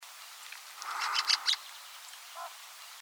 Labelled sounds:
Ring Ouzel (Turdus torquatus)
- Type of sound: flight call
- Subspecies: torquatus
- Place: Czarnocin, Western Pomerania, Poland
- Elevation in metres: 0
- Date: 2020-04-18 11:00